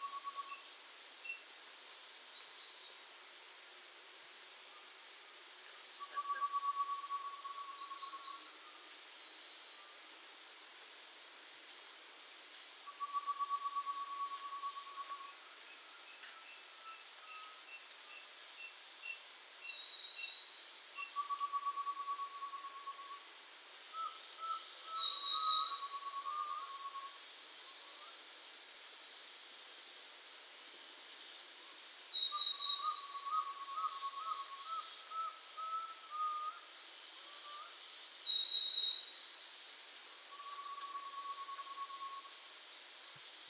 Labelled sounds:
Amazonian Pygmy Owl (Glaucidium hardyi)
- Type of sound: song